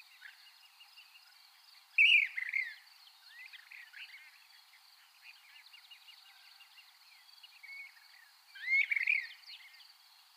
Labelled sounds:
Brown-crested Flycatcher (Myiarchus tyrannulus)
- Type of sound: dawn song